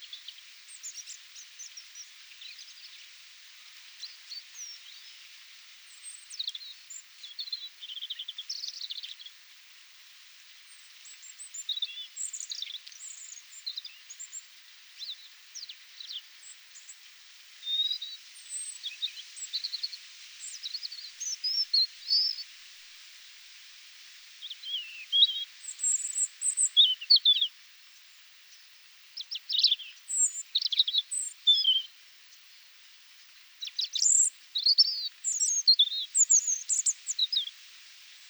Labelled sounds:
European Robin (Erithacus rubecula)